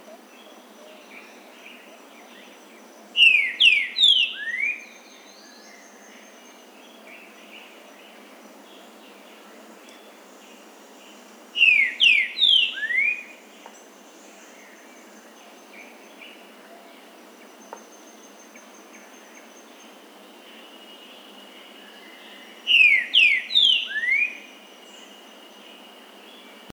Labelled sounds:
Green-winged Saltator (Saltator similis)
- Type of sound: song